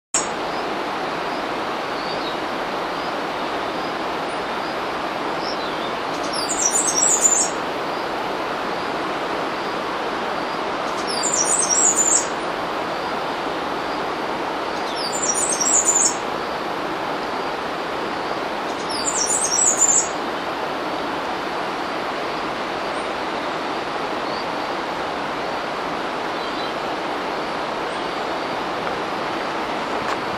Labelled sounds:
Mountain Wren (Troglodytes solstitialis)
- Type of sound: song
- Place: Baños de Agua Santa, Cantón Baños, Tungurahua, Ecuador
- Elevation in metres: 2401
- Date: 2016-04-25 9:25
- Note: small song repeated over and over again 4/25.9:25am.lowpoint